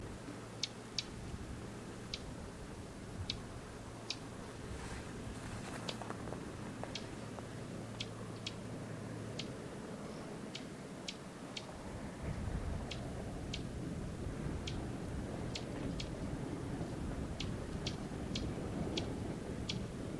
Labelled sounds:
Dusky Warbler (Phylloscopus fuscatus)
- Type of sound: call, nocturnal flight call
- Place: Bayandalai, Ömnögovi, Mongolia
- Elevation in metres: 2100
- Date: 2017-05-22 09:00